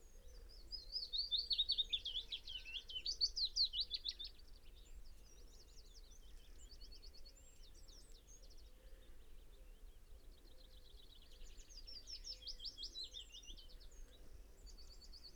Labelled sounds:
Willow Warbler (Phylloscopus trochilus)
- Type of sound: song